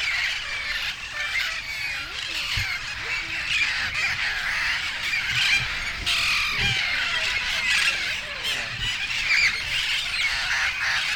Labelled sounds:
Red-crowned Amazon (Amazona viridigenalis)